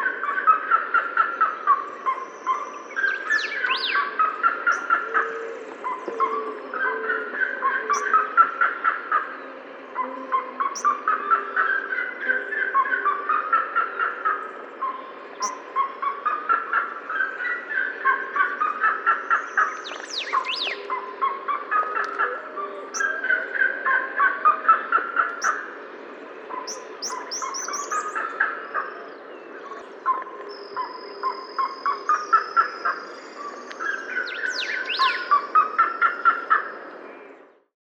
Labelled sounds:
Black-legged Seriema (Chunga burmeisteri)
- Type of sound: song